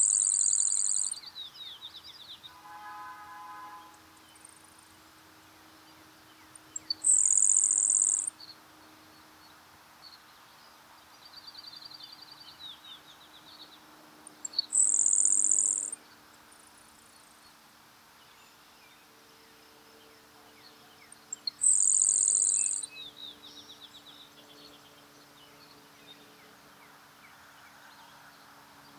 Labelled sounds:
Grasshopper Sparrow (Ammodramus savannarum)
- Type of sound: song